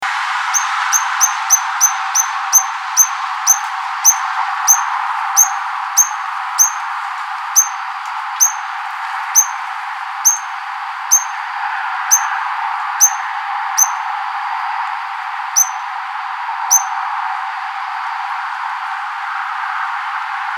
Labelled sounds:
Green-backed Hillstar (Urochroa leucura)
- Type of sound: song
- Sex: male
- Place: Napo, Ecuador
- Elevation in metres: 1500
- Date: 2014-07-11 07:30